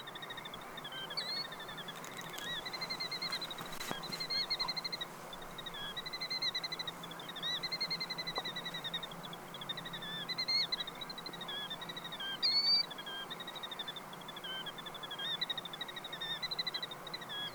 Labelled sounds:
Killdeer (Charadrius vociferus)
- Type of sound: call